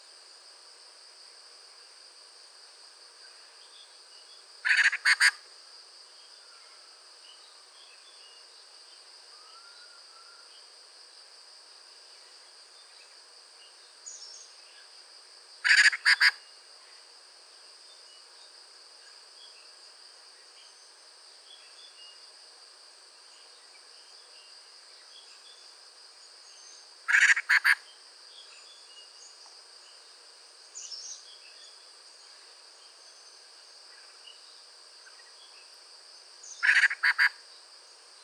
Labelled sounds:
Grey Treepie (Dendrocitta formosae)
- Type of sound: call